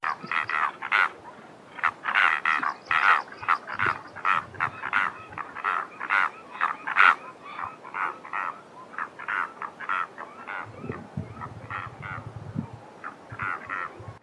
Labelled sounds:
Blue Korhaan (Eupodotis caerulescens)
- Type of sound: flight call
- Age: adult
- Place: Emthanjeni Local Municipality, Bo-Karoo, Northern Cape, South Africa
- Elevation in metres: 1300
- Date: 2020-10-16 09:30
- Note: Birds flying while calling over dry arid Karoo grassland in the early morning